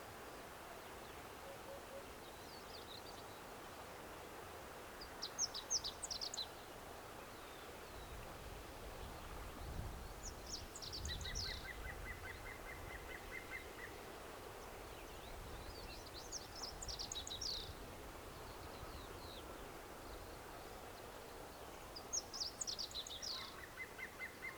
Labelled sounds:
Rock Bunting (Emberiza cia)
- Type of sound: song